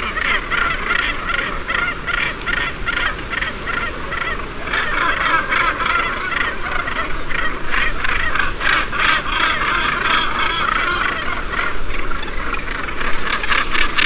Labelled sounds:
Northern Gannet (Morus bassanus)